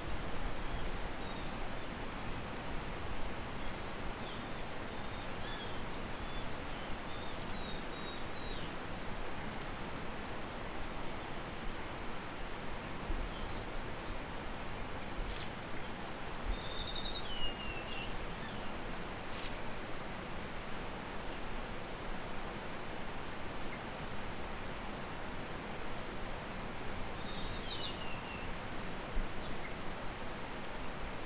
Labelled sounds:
Cinnamon Becard (Pachyramphus cinnamomeus)